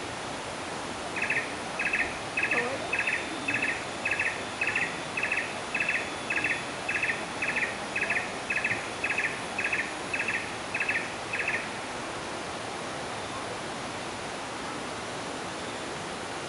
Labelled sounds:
Yellow-eared Barbet (Psilopogon australis)
- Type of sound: song